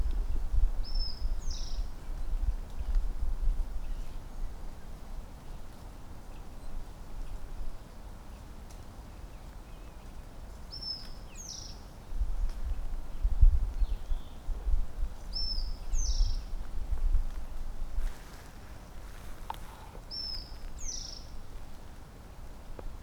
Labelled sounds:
Taiwan Fulvetta (Fulvetta formosana)
- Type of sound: song
- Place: Xinyi Township, Nantou County, Taiwan Province, Taiwan
- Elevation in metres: 2400
- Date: 2016-03-16 08:50